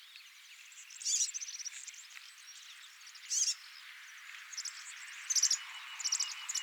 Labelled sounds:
European Serin (Serinus serinus)
- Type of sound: call, flight call
- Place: Boujan-sur-Libron, Hérault, Occitanie, France
- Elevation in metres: 60
- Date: 2022-05-14 12:00